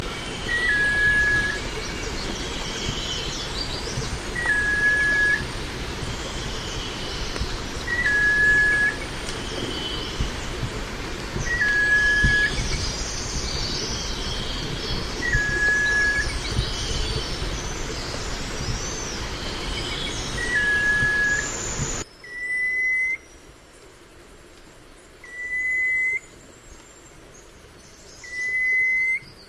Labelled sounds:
Bicolored Antpitta (Grallaria rufocinerea)
- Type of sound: song
- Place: Reserva Rio Blanco, Aguas de Manizales, Manizales, Colombia
- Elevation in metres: 2600
- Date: 2016-11-24 06:30